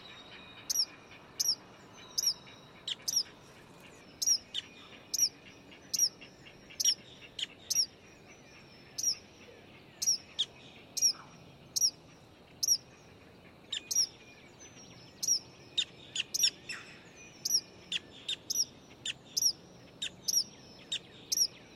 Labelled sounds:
Eastern Kingbird (Tyrannus tyrannus)
- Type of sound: chip note
- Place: Skidaway Island, Chatham County, GA USA, United States
- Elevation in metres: 05
- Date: 2014-05-04 07:30
- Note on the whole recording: Bird was on top of small deciduous tree making this repetitive vocalization for longer than the period I recorded. There were obvious threats or other reason for the call. There were no changes made to the recording